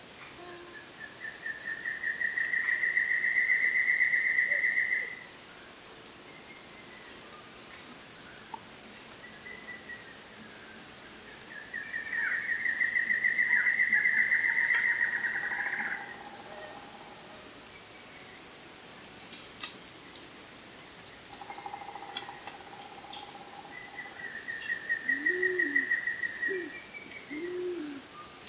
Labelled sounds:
Buff-throated Woodcreeper (Xiphorhynchus guttatus)
- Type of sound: song
- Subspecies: guttatoides
- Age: adult
- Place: Taquaral de Goiás, Taquaral de Goiás, Goiás, Brazil
- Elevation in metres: 750
- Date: 2022-01-27 7:46